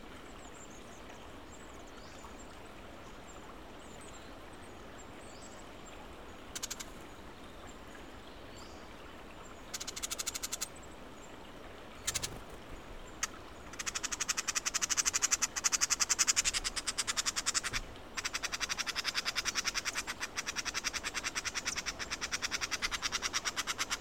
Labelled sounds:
Yellow-throated Scrubwren (Neosericornis citreogularis)